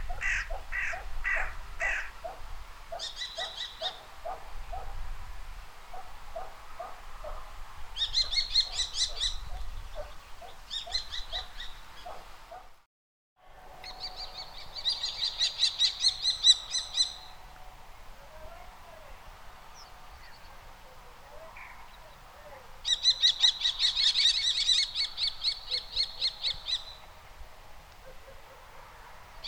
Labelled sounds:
Common Kestrel (Falco tinnunculus)
- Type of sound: alarm call